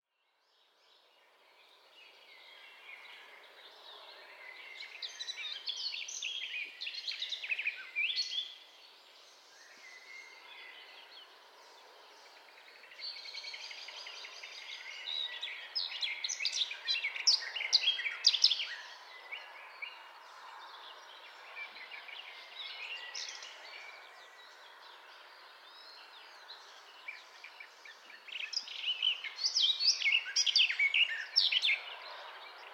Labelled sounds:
Garden Warbler (Sylvia borin)
- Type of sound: song
- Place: Sandemar, Sweden
- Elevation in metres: 10
- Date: 2022-05-29 10:00